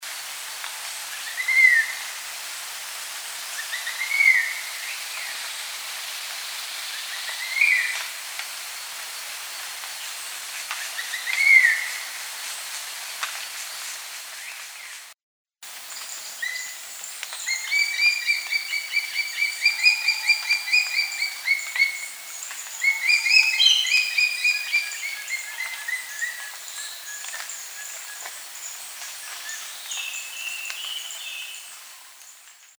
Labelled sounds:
Black Hawk-Eagle (Spizaetus tyrannus)
- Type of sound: call
- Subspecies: tyrannus
- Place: Ubatuba, SP. Folha Seca, Brazil
- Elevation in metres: 30
- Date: 1997-07-07 07:05
- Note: Humid forest on the foothills of the coastal escarpment. Two takes of at least two birds calling while perched